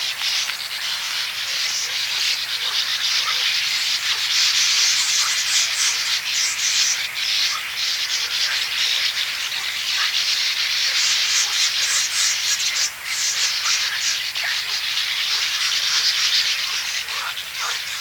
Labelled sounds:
Common Starling (Sturnus vulgaris)
- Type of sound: call
- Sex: female, male
- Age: adult, juvenile
- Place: Zagreb, City of Zagreb, Croatia
- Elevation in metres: 110
- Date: 2022-06-26 21:27
- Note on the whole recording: A huge flock of starlings gathering in the reeds before roosting